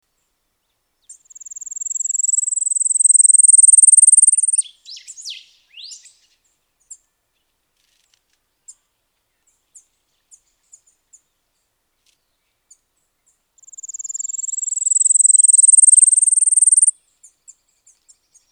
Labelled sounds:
Brown-capped Whitestart (Myioborus brunniceps)
- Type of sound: song
- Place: Along road down to the Río Khatu; near Inquisivi, La Paz, Bolivia
- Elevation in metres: 2300
- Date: 2013-08-23 07:25
- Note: natural vocalization; songs form a bird loosely associated with a mixed species flock moving through dense roadside scrub